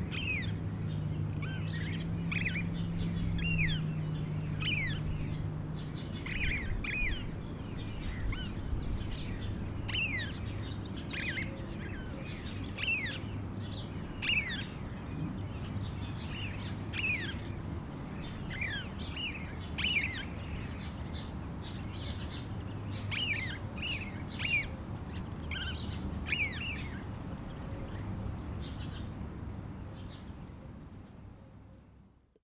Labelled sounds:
Grey Hypocolius (Hypocolius ampelinus)
- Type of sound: call